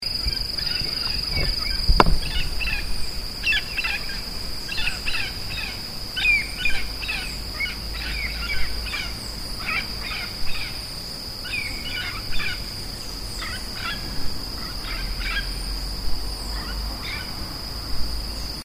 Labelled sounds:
Tucuman Amazon (Amazona tucumana)
- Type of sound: flight call
- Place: A 2 km al W de El Monolito, límite del PN Calilegua, Jujuy, Argentina
- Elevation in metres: 1800
- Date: 2013-01-29
- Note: Sunset